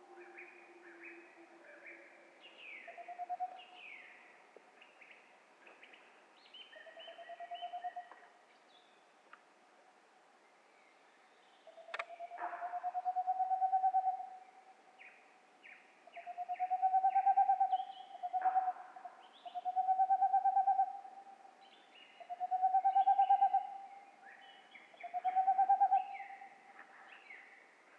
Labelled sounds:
Boreal Owl (Aegolius funereus)
- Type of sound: song